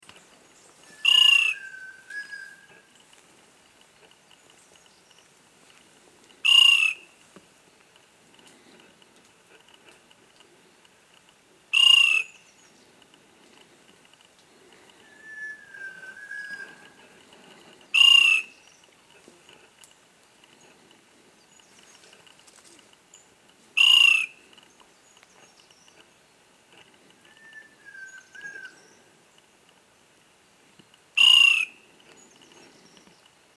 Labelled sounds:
Perija Antpitta (Grallaria saltuensis)
- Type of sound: call
- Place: Sabana Rubia, Perijá, mpio. Manaure, depto. Cesar, Colombia
- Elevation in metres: 2900
- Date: 2022-03-18 06:30